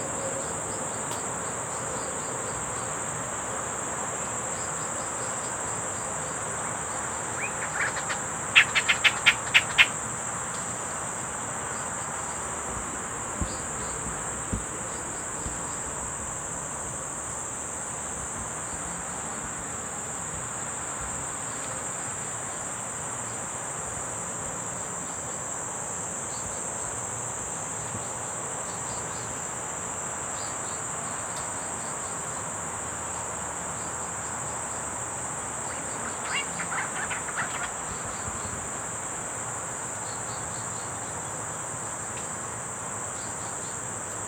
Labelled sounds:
Yellow-throated Leaflove (Atimastillas flavicollis)
- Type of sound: song